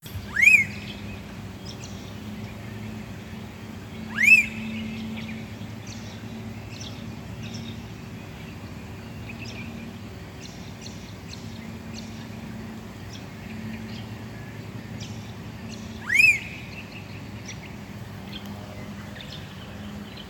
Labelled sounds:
Blue-faced Honeyeater (Entomyzon cyanotis)
- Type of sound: call
- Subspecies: albipennis
- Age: adult
- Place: Charles Darwin University, Darwin Municipality, Northern Territory, Australia
- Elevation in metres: 10
- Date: 2021-04-19 06:09
- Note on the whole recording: pre-dawn call; calling from top of tall isolated palm tree next to carpark